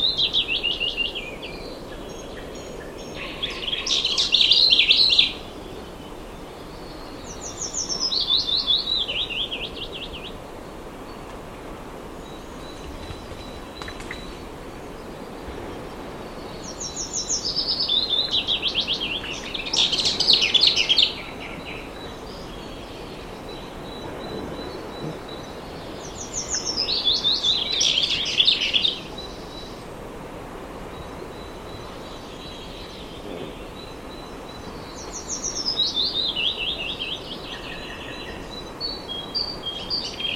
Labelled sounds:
Lesser Whitethroat (Curruca curruca)
- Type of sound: song